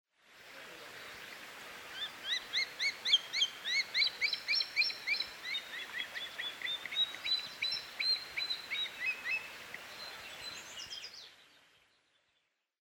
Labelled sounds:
Common Black Hawk (Buteogallus anthracinus)
- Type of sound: song, flight 'song'
- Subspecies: anthracinus
- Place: Deadhorse Ranch State Park, Yavapai Co., Arizona, United States
- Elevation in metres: 950
- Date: 2011-04-30 09:12
- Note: Given in low flight over the Verde River